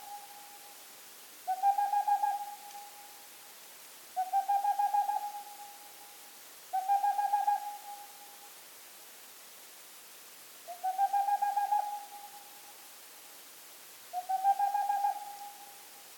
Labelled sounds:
Boreal Owl (Aegolius funereus)
- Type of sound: song